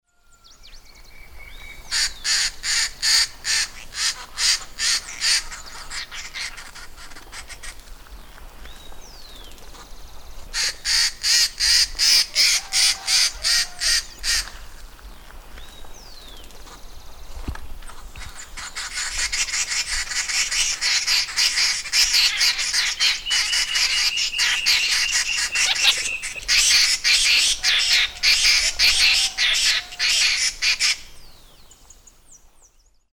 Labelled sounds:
Fasciated Wren (Campylorhynchus fasciatus)
- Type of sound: call, song
- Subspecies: pallescens
- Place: Loja: 2 km E Cariamanga, Ecuador
- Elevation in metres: 2000
- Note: Moore et al. 2013: Bird Sounds of Ecuador DVD Group of 4 birds. Edited